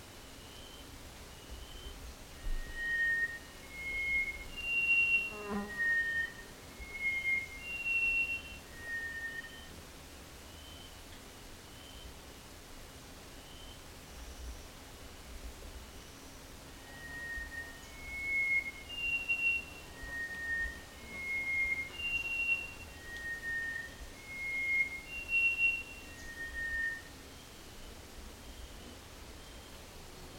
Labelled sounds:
Chestnut-breasted Wren (Cyphorhinus thoracicus)
- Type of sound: song